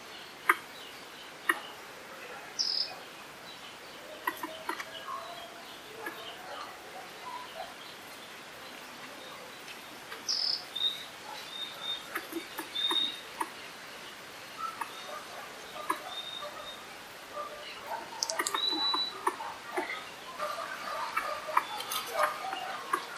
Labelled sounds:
Amazonian Motmot (Momotus momota)
- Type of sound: alarm call, call
- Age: adult
- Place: Reserva do Setor Sítio de Recreio Caraíbas-Goiânia, Goiás, Brazil
- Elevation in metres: 750
- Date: 2022-07-03 16:42
- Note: Estava próximo do ninho e medida que me aproximei do indivíduo ele começou a fazer esse canto de alerta